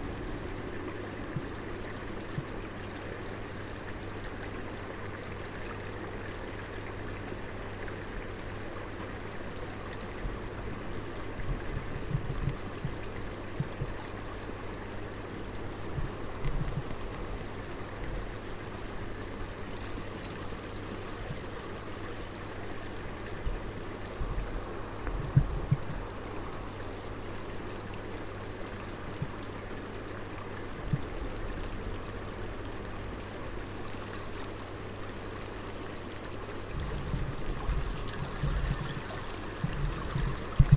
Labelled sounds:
Hazel Grouse (Tetrastes bonasia)
- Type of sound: song